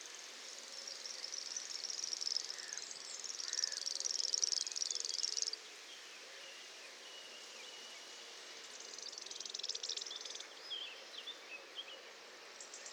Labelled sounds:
Common Grasshopper Warbler (Locustella naevia)
- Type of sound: subsong